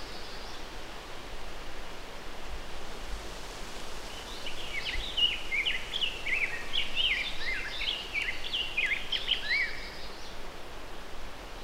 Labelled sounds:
Black-headed Grosbeak (Pheucticus melanocephalus)
- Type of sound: song